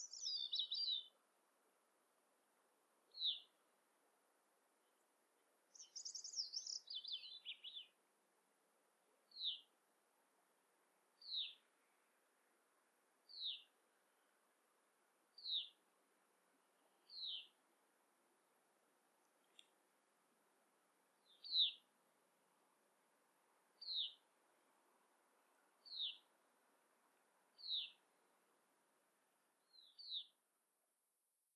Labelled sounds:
Grey-cheeked Thrush (Catharus minimus)